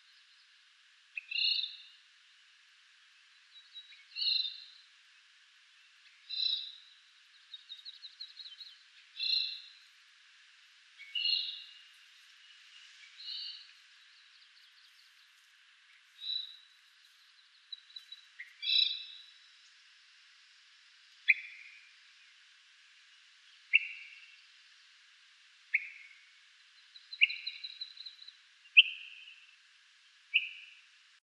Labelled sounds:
Swainson's Thrush (Catharus ustulatus)
- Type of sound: call